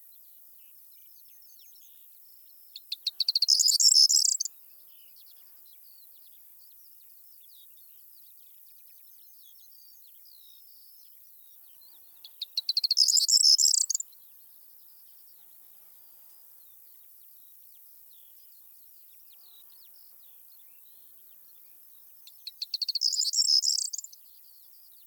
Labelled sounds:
Corn Bunting (Emberiza calandra)
- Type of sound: song